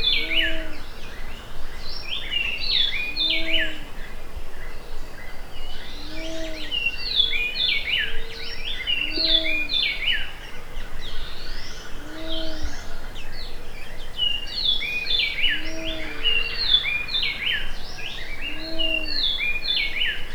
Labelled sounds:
Grey-headed Dove (Leptotila plumbeiceps)
- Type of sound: song